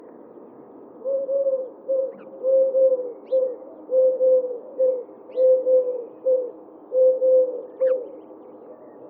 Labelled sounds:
House Sparrow (Passer domesticus)
- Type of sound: song
- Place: Mézières-en-Brenne, Indre, Centre-Val de Loire, France
- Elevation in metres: 110
- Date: 2021-04-12 8:38